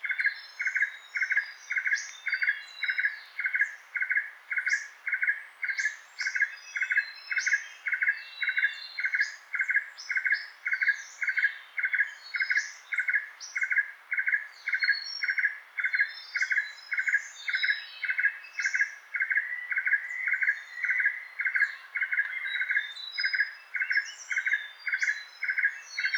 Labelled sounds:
Blue-eared Barbet (Psilopogon duvaucelii)
- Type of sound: song